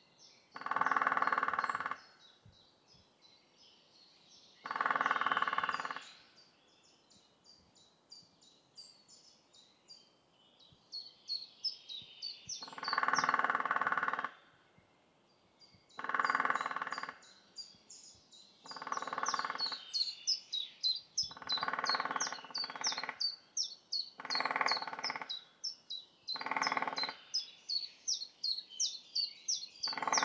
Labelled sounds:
Lesser Spotted Woodpecker (Dryobates minor)